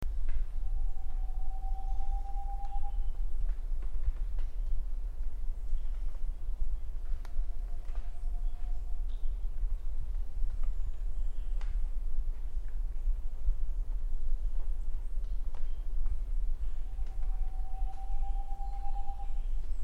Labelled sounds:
Moustached Antpitta (Grallaria alleni)
- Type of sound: song
- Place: Mindo, Pichincha, Ecuador
- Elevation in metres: 1500
- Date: 2006-04-11 9:00